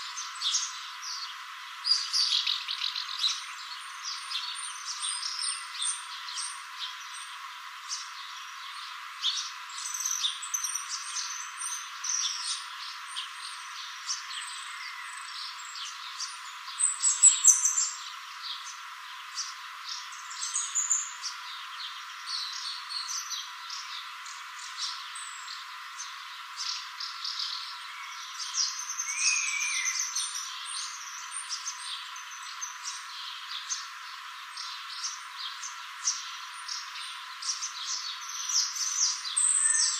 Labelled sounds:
Little Swift (Apus affinis)
- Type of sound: flight call